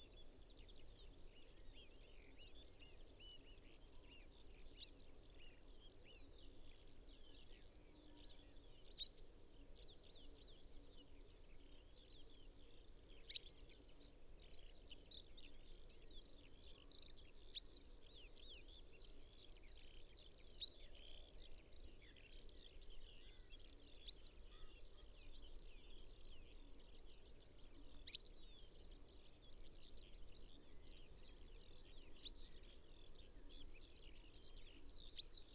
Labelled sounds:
Western Yellow Wagtail (Motacilla flava)